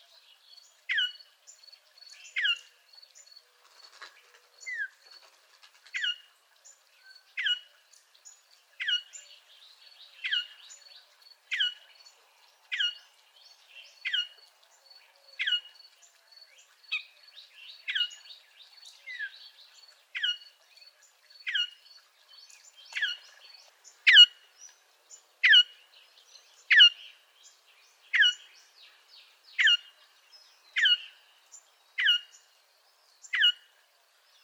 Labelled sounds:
Bullock's Oriole (Icterus bullockii)
- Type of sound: call